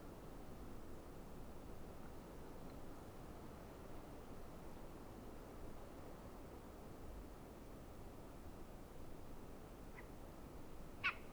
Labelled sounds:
Fuegian Snipe (Gallinago stricklandii)
- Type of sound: nocturnal flight call